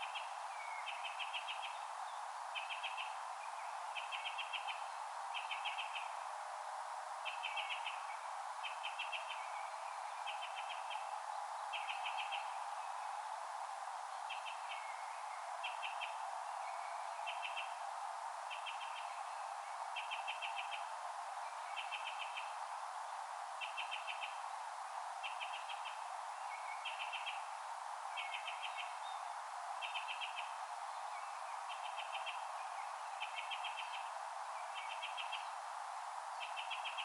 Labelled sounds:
Red Crossbill (Loxia curvirostra)
- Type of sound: call